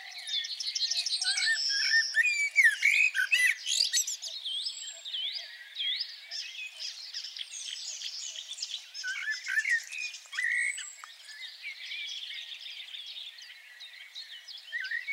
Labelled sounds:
Yellowhammer (Emberiza citrinella)
- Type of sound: song